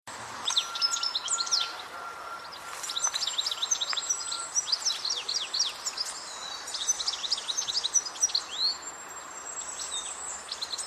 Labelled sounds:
European Goldfinch (Carduelis carduelis)
- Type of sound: song
- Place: Sete Fontes, São Victor (near Braga) Braga, Portugal
- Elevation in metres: 220
- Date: 2018-04-19 11:27